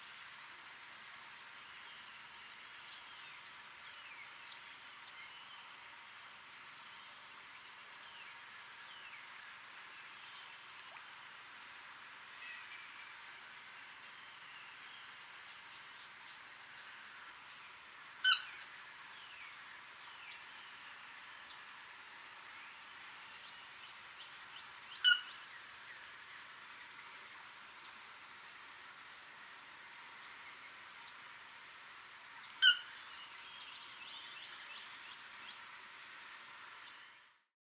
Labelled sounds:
Sora (Porzana carolina)
- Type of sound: call